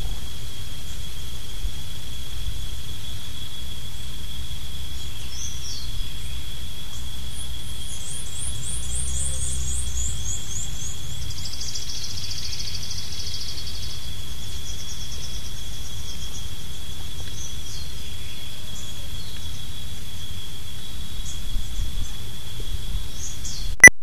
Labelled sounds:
Moustached Brushfinch (Atlapetes albofrenatus)
- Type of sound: call, song
- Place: Agua de la Virgen, Ocaña, Dpto Norte de Santander, Colombia
- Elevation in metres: 1500
- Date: 2002-01-04 00:00
- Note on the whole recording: Bird singing later in track is certainly this species. Earlier calls may also be a rare "slow song" of the same (or could be something else). Note the later part of this recording is the same as XC44734